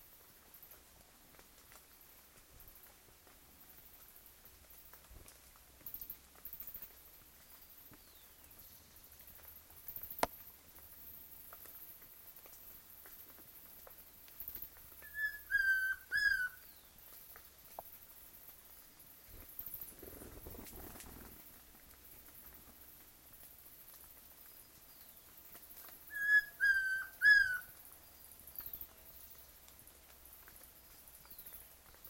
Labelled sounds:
Chestnut-crowned Antpitta (Grallaria ruficapilla)
- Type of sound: song